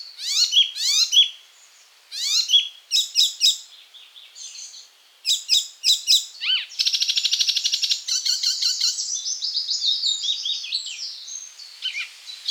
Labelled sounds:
Icterine Warbler (Hippolais icterina)